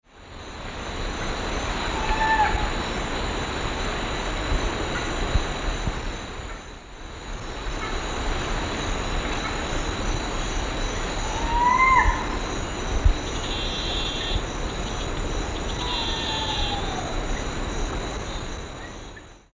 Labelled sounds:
Mottled Owl (Strix virgata)
- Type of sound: call, calls
- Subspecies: virgata
- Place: Esmeraldas: N of Quinindé, Río Quinindé, Ecuador
- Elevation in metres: 100